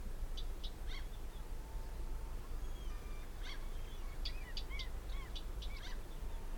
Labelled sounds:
Western Subalpine Warbler (Curruca iberiae)
- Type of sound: call
- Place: Christiansø, Denmark
- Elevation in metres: 10
- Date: 2021-05-21 19:00